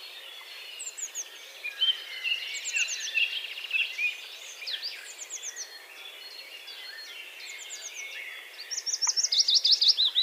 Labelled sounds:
Willow Warbler (Phylloscopus trochilus)
- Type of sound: song